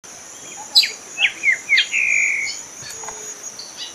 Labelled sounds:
Blue-grey Saltator (Saltator coerulescens)
- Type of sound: song
- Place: Fundação Bradesco, Formoso do Araguaia, Tocantins, Brazil
- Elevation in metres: 200
- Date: 2018-10-27 17:09